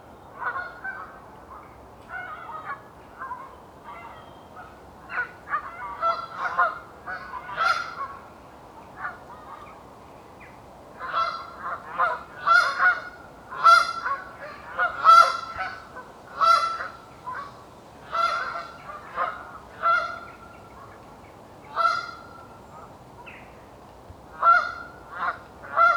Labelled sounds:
Canada Goose (Branta canadensis)
- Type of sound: call